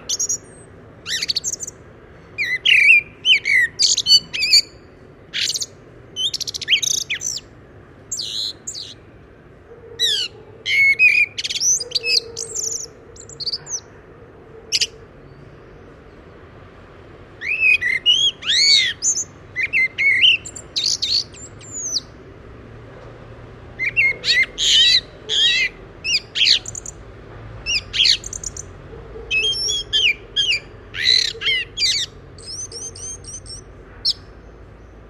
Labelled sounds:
Common Blackbird (Turdus merula)
- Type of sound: song